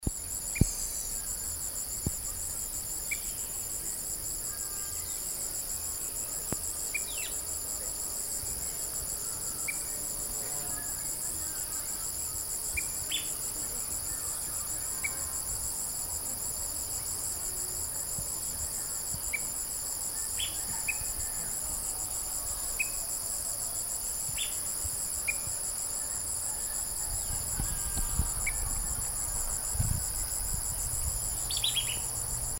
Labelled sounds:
Ash-throated Flycatcher (Myiarchus cinerascens)
- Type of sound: call
- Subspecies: cinerascens
- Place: Lo de Marcos, Bahía de Banderas, Nayarit, Mexico
- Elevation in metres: 10
- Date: 2015-10-12 09:00